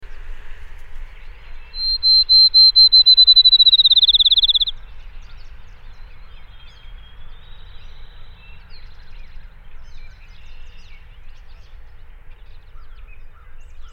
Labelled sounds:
Field Sparrow (Spizella pusilla)
- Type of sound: song
- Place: Campton Forest Preserve, Kane County, Illinois, United States
- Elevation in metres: 260
- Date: 2020-05-01 06:03